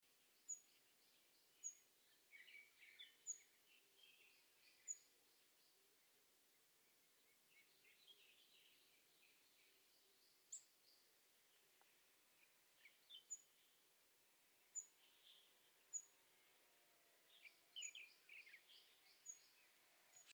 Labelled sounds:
Olive-backed Pipit (Anthus hodgsoni)
- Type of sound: call
- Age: adult
- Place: Haiwan Forest Park, Fengxian, Shanghai, China
- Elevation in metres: 0
- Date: 2020-04-25 08:05